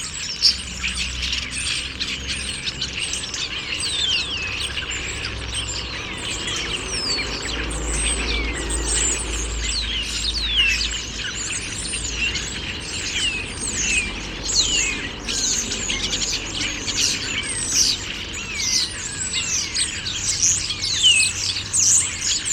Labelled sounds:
Common Starling (Sturnus vulgaris)
- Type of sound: song